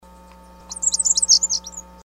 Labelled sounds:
Slaty Flowerpiercer (Diglossa plumbea)
- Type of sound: song
- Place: Volcan Irazu National Park, Costa Rica
- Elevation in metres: 3400
- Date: 2014-01-06 10:30